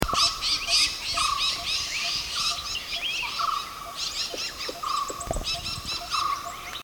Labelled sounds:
Blue-winged Parakeet (Psittacula columboides)
- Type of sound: call
- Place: Top Slip, Indira Gandhi National Park, Coimbatore, Tamil Nadu, India
- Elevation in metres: 751
- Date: 2010-01-19